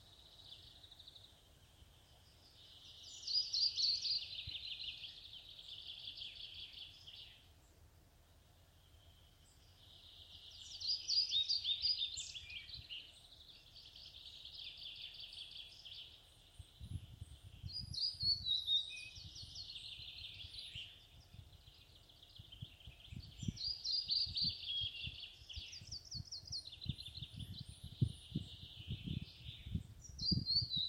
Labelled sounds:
European Pied Flycatcher (Ficedula hypoleuca)
- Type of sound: song